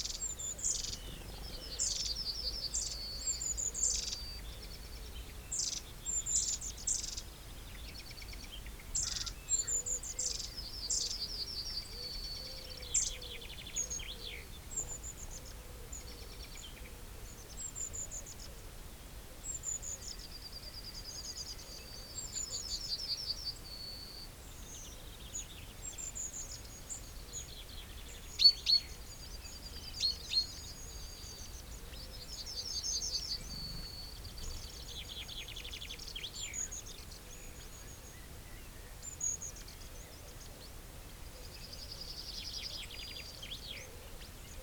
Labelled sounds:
Long-tailed Tit (Aegithalos caudatus)
- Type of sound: call